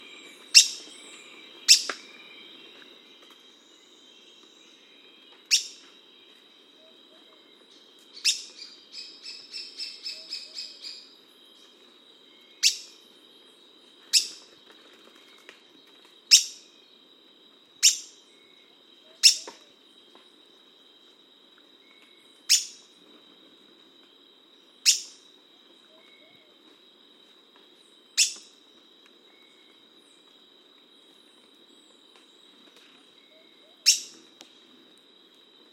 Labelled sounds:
Uniform Treehunter (Thripadectes ignobilis)
- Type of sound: call
- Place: Las Tangaras, Choco, Colombia
- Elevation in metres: 1700
- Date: 2017-01-10 07:00